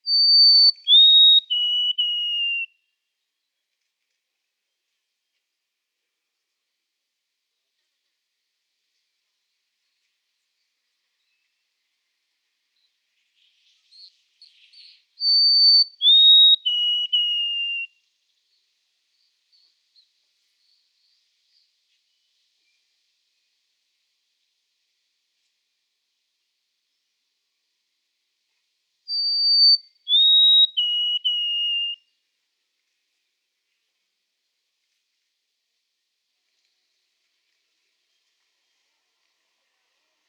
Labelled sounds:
White-throated Sparrow (Zonotrichia albicollis)
- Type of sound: song